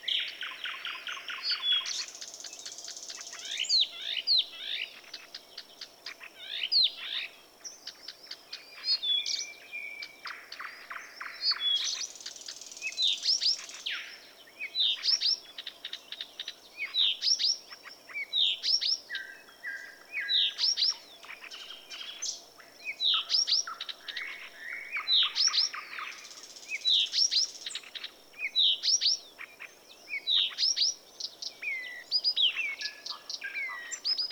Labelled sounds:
Blyth's Reed Warbler (Acrocephalus dumetorum)